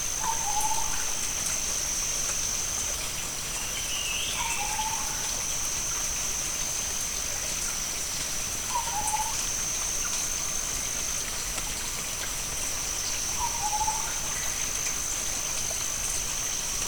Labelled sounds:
Indian Scimitar Babbler (Pomatorhinus horsfieldii)
- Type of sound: call
- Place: Kakkadampoyil, Malappuram, Kerala, India
- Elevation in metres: 650
- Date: 2015-12-13 08:13